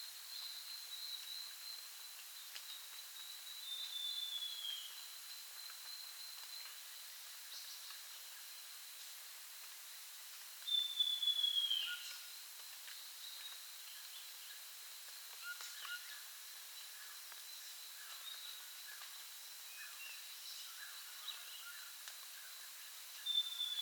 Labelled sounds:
Southern Chestnut-tailed Antbird (Sciaphylax hemimelaena)